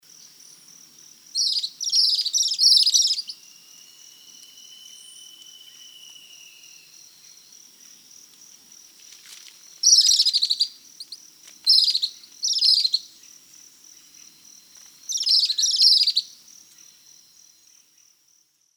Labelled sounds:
Social Flycatcher (Myiozetetes similis)
- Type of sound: call
- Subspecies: pallidiventris
- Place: Ubatuba, SP. Folha Seca, Brazil
- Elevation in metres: 30
- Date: 2002-06-10 16:48